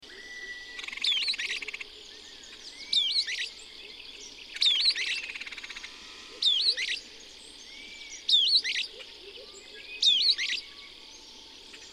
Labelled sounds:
Sulphur-bellied Flycatcher (Myiodynastes luteiventris)
- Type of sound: dawn song
- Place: Puntarenas, Costa Rica
- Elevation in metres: 1400
- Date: 2013-05-29 05:03